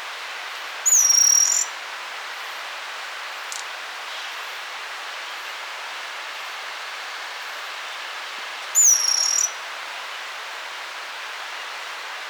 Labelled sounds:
Bronze-olive Pygmy Tyrant (Pseudotriccus pelzelni)
- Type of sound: song